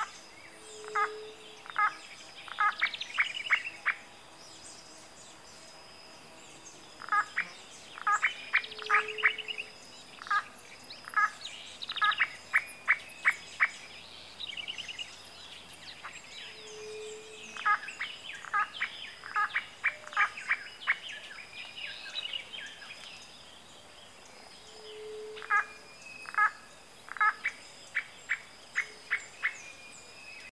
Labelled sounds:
Rio de Janeiro Antbird (Cercomacra brasiliana)